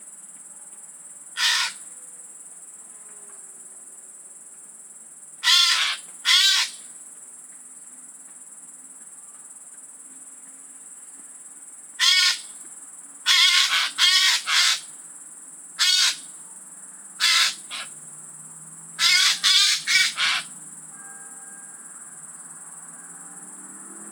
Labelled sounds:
Eurasian Jay (Garrulus glandarius)
- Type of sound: call